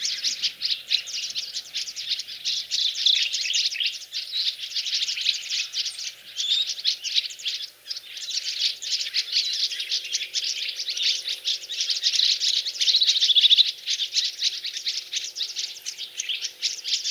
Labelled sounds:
Common Bulbul (Pycnonotus barbatus)